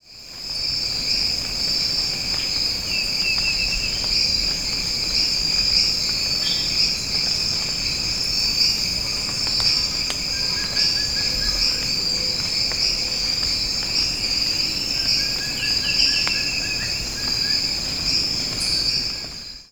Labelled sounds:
Black-capped Becard (Pachyramphus marginatus)
- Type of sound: song
- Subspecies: nanus
- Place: Terminal - Jardim Botânico, Manaus, Amazonas, Brazil
- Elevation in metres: 110
- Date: 2020-02-23 06:00